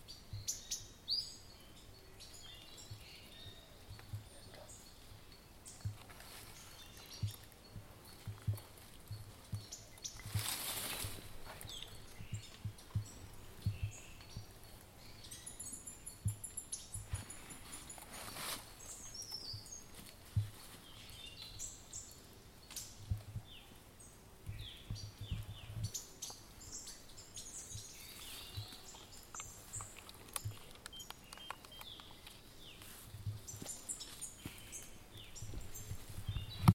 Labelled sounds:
Black-fronted Brushfinch (Atlapetes nigrifrons)
- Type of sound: call